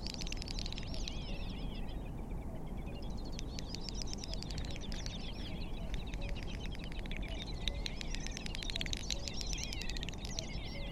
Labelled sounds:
Great Snipe (Gallinago media)